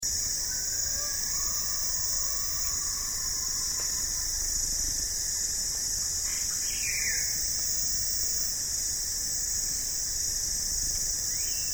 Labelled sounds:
Sula Megapode (Megapodius bernsteinii)
- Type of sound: song
- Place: north of Kawalu, Peleng (site 1), Indonesia
- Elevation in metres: 70
- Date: 2011-06-27 08:15
- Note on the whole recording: several song phrases but a bit distant (and many insects)